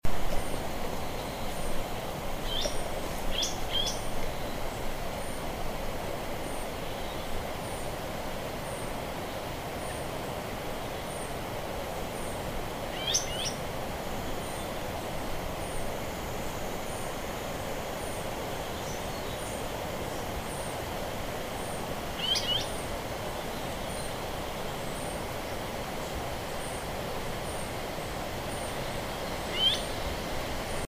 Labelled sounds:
Buff-vented Bulbul (Iole crypta)
- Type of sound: call
- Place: Khao Pra - Bang Khram Wildlife Sanctuary, Tambon Khlong Thom Nuea, Amphoe Khlong Thom, Chang Wat Krabi, Thailand
- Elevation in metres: 50
- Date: 2013-08-07 11:00